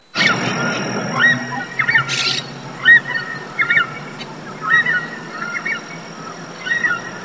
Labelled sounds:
Southern Screamer (Chauna torquata)
- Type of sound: song
- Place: Laguna del Diario, Maldonado, Uruguay
- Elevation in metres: 0
- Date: 2012-02-29 09:30